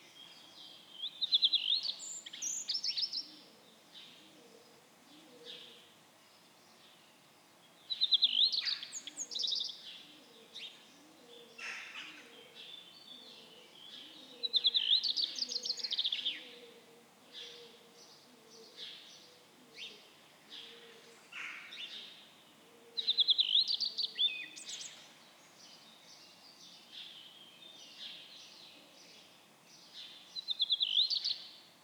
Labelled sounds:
Common Redstart (Phoenicurus phoenicurus)